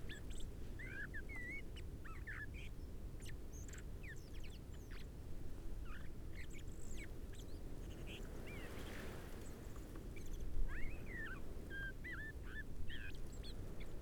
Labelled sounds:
Common Blackbird (Turdus merula)